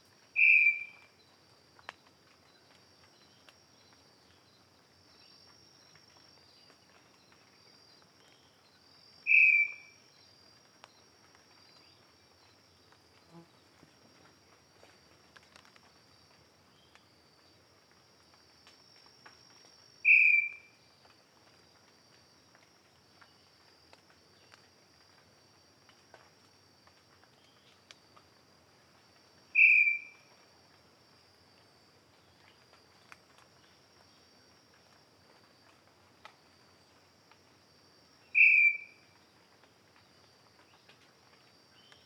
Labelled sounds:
Brown Tinamou (Crypturellus obsoletus)
- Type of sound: call